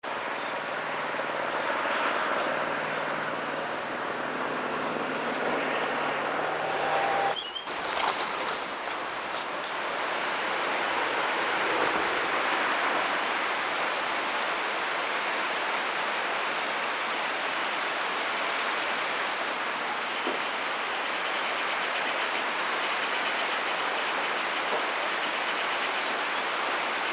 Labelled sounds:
Rufous Sibia (Heterophasia capistrata)
- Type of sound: alarm call, call
- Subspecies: bayleyi
- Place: Paro Chuu, Bhutan
- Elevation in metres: 2400
- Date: 2012-11-02 14:00
- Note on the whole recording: A large group seen near the river